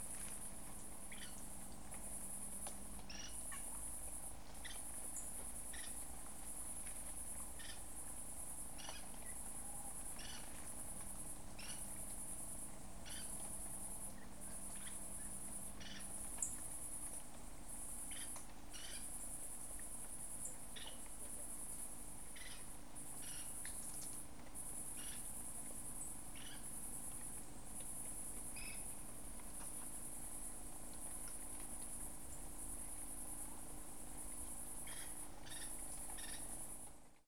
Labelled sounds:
Little Grebe (Tachybaptus ruficollis)
- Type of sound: call